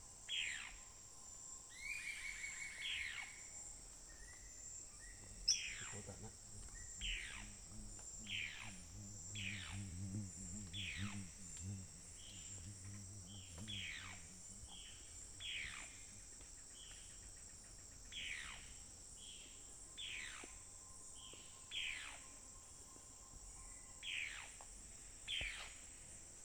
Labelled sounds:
Reddish-winged Bare-eye (Phlegopsis erythroptera)